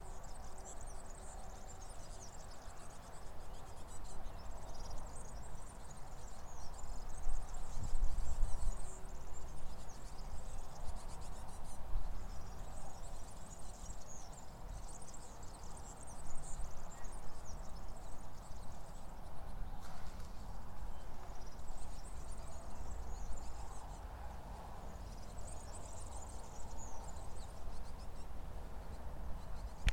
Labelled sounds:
European Serin (Serinus serinus)
- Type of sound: song
- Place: Tarragonès (near Cambrils), Tarragona, Catalunya, Spain
- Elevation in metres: 30
- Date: 2020-05-17 09:00